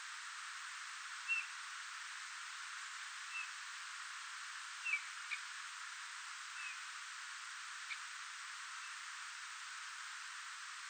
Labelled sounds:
Eurasian Bullfinch (Pyrrhula pyrrhula)
- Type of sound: call